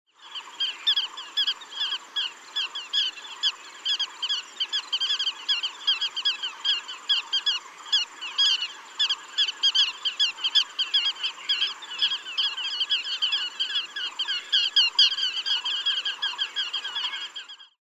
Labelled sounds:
Small Pratincole (Glareola lactea)
- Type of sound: call
- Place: Manas National Park, Assam, India
- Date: 2018-04-08 17:00